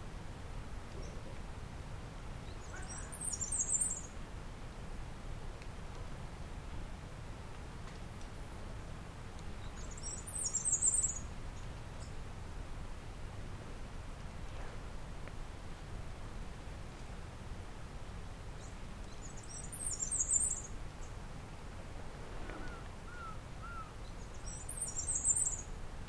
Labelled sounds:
Mountain Wren (Troglodytes solstitialis)